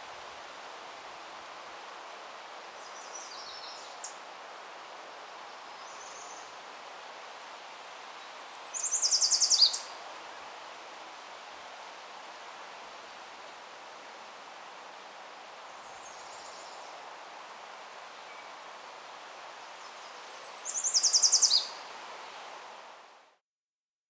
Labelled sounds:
American Yellow Warbler (Setophaga aestiva)
- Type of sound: song